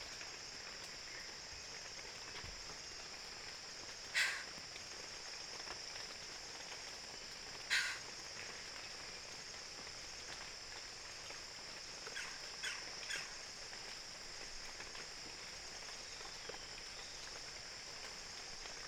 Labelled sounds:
Wilson's Bird-of-paradise (Diphyllodes respublica)
- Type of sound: song